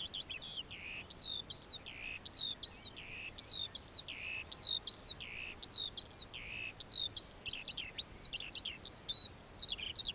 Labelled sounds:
Eurasian Skylark (Alauda arvensis)